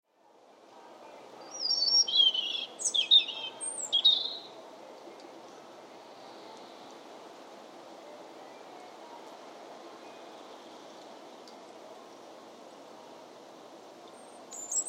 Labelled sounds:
European Robin (Erithacus rubecula)
- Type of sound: song
- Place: Punta dos Espiños, Carreirón, Arousa, Galicia, Spain
- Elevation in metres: 0
- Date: 2022-05-27 21:30